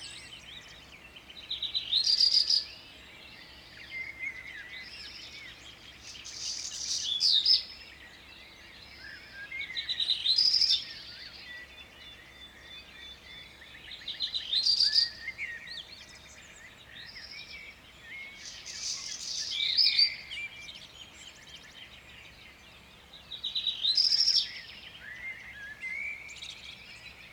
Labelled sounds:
Black Redstart (Phoenicurus ochruros)